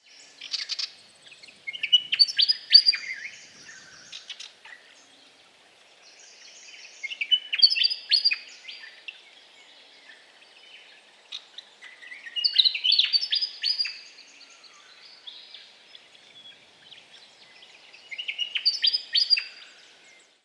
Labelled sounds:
Willie Wagtail (Rhipidura leucophrys)
- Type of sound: song
- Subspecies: leucophrys
- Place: Genowlan Rd, Glen Alice, New South Wales, Australia
- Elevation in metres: 320
- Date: 2014-11-04 08:30